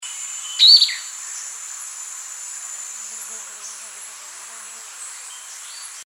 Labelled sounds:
Black-billed Flycatcher (Aphanotriccus audax)
- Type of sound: call
- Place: RNA El Paujil, Serrania de las Quinchas, Santander, Colombia
- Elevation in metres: 200
- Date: 2007-02-03 14:30